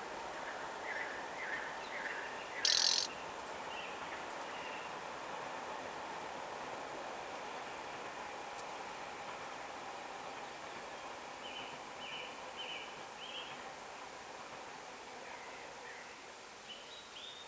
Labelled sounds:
Marsh Warbler (Acrocephalus palustris)